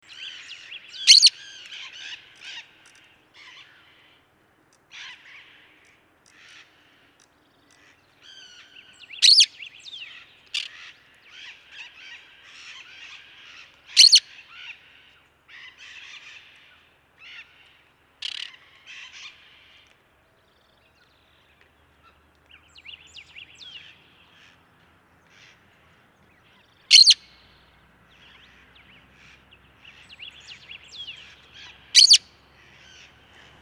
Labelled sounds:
Cliff Parakeet (Myiopsitta luchsi)
- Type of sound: call
- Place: Rio Mizque canyon mouth, W Saipina, Santa Cruz, Bolivia
- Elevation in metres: 1400
- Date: 2013-08-17 08:05
- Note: natural vocalizations; calls from one of a pair of birds perched on a large cactus in fairly open dry scrub adjacent to a tall cliff